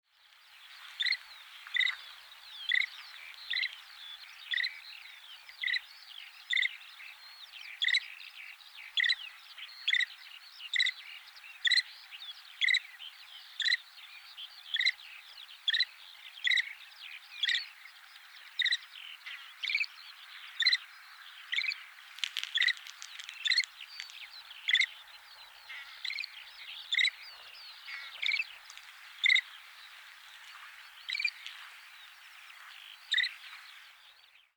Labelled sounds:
Great Grey Shrike (Lanius excubitor)
- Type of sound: song
- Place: Gmina Lipowiec Kościelny (near Turza Wielka), Mława County, Masovian Voivodeship, Poland
- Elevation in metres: 120
- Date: 2014-04-09 07:30
- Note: Group willows of the meadows